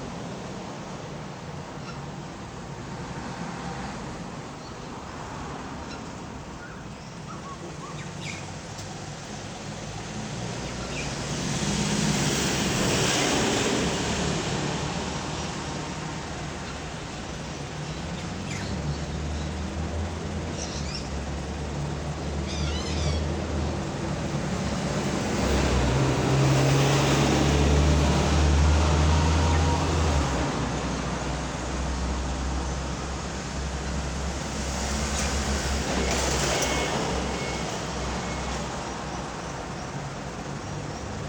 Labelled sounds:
Grey Butcherbird (Cracticus torquatus)